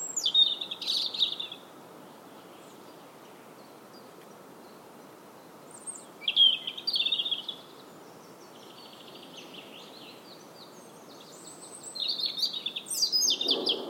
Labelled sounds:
European Robin (Erithacus rubecula)
- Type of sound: song